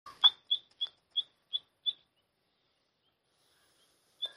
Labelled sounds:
Little Ringed Plover (Charadrius dubius)
- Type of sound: call
- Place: Bhusawal, Jalgaon, Maharashtra, India
- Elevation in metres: 180
- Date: 2017-03-04